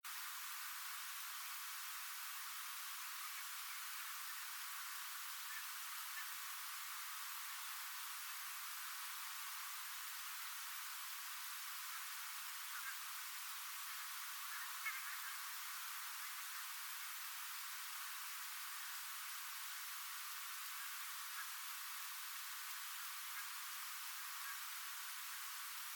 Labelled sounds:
Barnacle Goose (Branta leucopsis)
- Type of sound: nocturnal flight call
- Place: East Oxford, United Kingdom
- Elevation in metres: 70
- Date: 2019-10-10 21:33
- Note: Recorded using pre-programmed audiomoth left out on roof in residential area overnight. Flock of geese getting progressively closer to the recorder (though still at some distance), either Barnacle or Pink-Footed according to Simon Gilings, Dominic Garcia-Hall also suggests Barnacle (likely as well as a good feral population in Oxford). High-pass filter and noise reduction applied